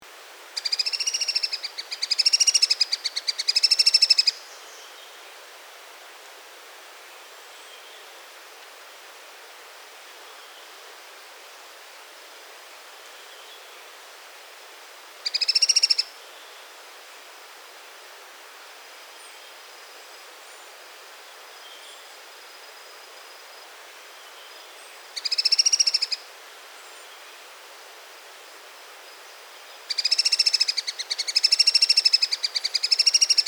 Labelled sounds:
Gold-ringed Tanager (Bangsia aureocincta)
- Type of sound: song
- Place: Road to San Jose del Palmar, Serrania de las Paraguas, Choco, Colombia
- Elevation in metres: 1780
- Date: 2008-07-31 12:45
- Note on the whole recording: song from the male of a pair leading around an older juvenile: this song given from the top of a medium sized tree. Contra the information in Restall (2006), I believe this vocalization to be the song, and the vocalization in XC 22117 to be the call